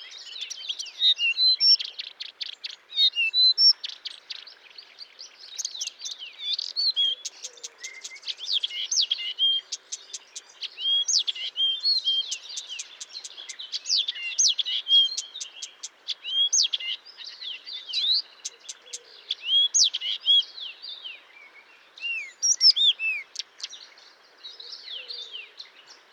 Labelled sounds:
Blyth's Reed Warbler (Acrocephalus dumetorum)
- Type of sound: song